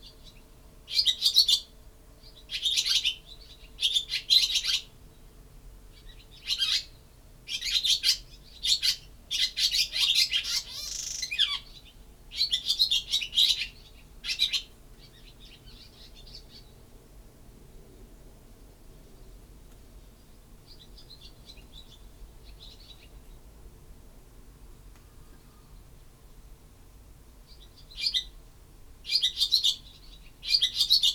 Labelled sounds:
Barn Swallow (Hirundo rustica)
- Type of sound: call